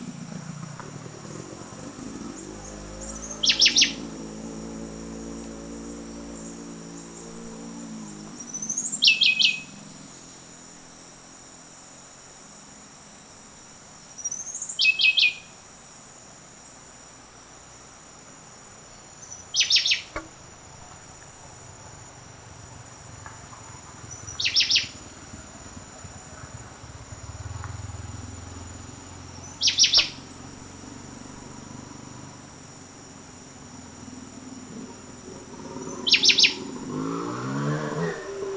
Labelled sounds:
Bay Wren (Cantorchilus nigricapillus)
- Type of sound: call